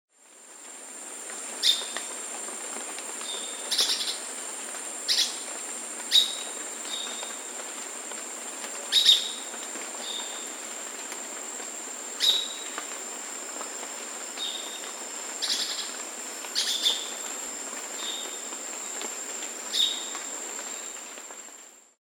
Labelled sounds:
Zeledon's Antbird (Percnostola zeledoni)
- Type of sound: alarm call, call
- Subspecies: berlepschi
- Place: Esmeraldas: Playa de Oro, village and vicinity, Río Santiago, Ecuador
- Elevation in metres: 60
- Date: 1996-06-01